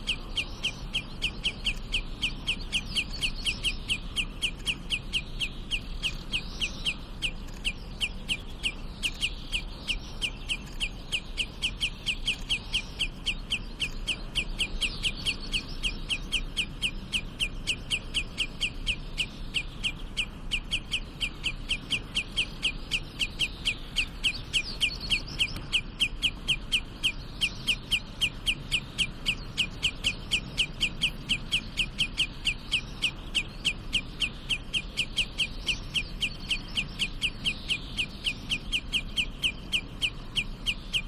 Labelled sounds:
Common Redshank (Tringa totanus)
- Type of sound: alarm call